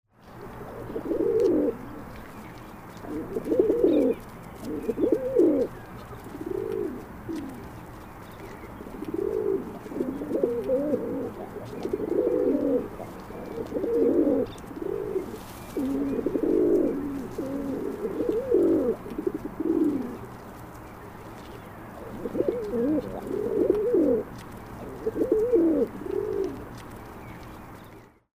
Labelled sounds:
Rock Dove (Columba livia)
- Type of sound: song
- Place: J Street Marina, Chula Vista, San Diego Co, California, United States
- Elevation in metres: 0
- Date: 2019-07-18 07:13